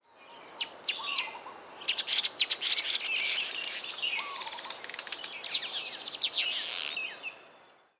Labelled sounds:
Village Weaver (Ploceus cucullatus)
- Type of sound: song
- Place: Forêt Domaniale de Saint-Paul, Saint-Paul, Reunion Island, France
- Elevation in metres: 10
- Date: 2017-09-25 07:35
- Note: Same bird as XC400892 and XC400895. High-pass filtered (1000Hz, 6dB)